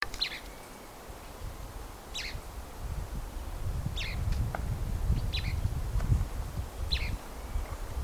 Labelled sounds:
Belted Flycatcher (Xenotriccus callizonus)
- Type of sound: call
- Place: Pantin, Alta Verapaz, Guatemala
- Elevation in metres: 1700
- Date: 2018-05-05 14:30